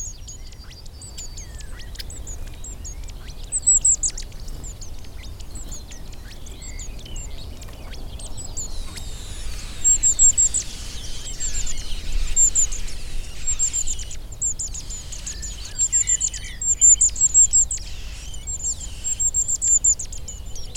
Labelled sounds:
Long-tailed Tit (Aegithalos caudatus)